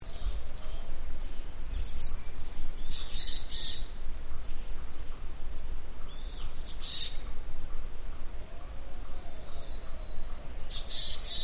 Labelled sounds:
Brown Creeper (Certhia americana)
- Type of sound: song
- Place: Carman Valley, Sierra County, California, United States
- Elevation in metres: 1500
- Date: 2012-06-19 06:20